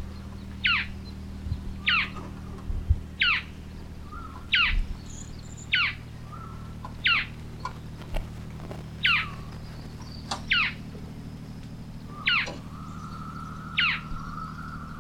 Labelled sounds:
Cherrie's Antwren (Myrmotherula cherriei)
- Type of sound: call